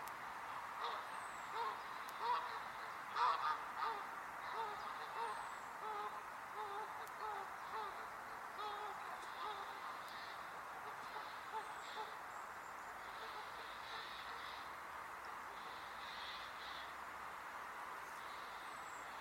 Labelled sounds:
Canada Goose (Branta canadensis)
- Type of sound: call